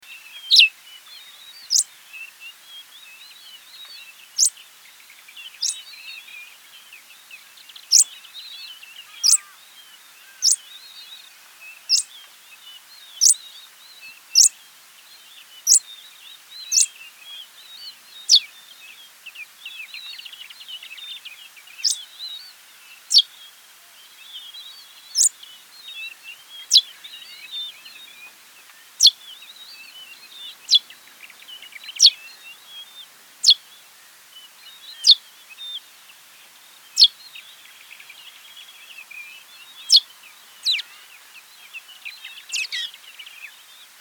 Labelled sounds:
Kenya Sparrow (Passer rufocinctus)
- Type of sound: call
- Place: Arusha National Park, misc area, Arusha Region, Tanzania
- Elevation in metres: 1400
- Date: 2017-11-09 07:13
- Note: Same as XC430120